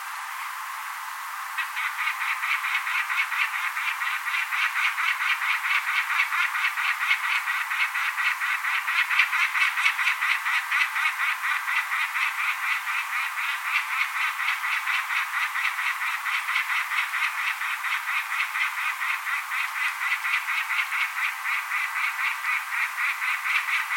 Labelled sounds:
Peregrine Falcon (Falco peregrinus)
- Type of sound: alarm call
- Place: Pyrénées National Park (near Arudy), Pyrénées-Atlantiques, Aquitaine, France
- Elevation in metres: 600
- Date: 2015-05-20 17:00
- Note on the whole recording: alarm calls of adult near the nest